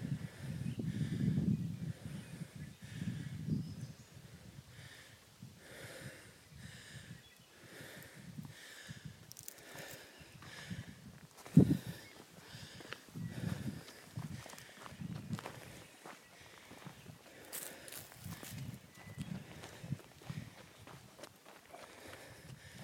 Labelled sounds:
American Redstart (Setophaga ruticilla)
- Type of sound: song
- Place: Blythe, Riverside, California, United States
- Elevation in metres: 90
- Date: 2013-04-16 10:42